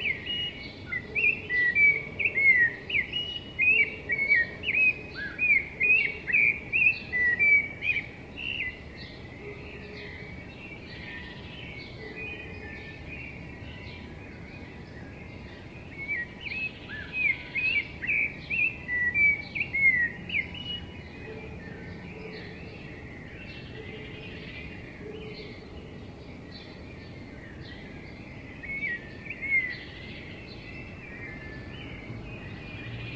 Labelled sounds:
Rufous-bellied Thrush (Turdus rufiventris)
- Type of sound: song